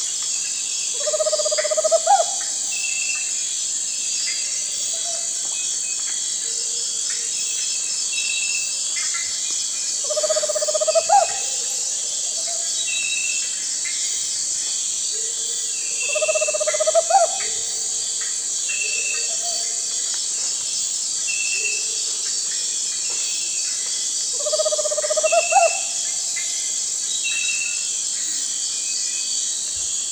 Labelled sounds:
Tropical Screech Owl (Megascops choliba)
- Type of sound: song